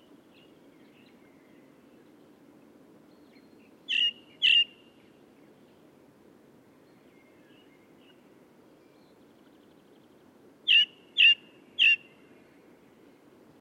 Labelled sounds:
Ring Ouzel (Turdus torquatus)
- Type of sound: song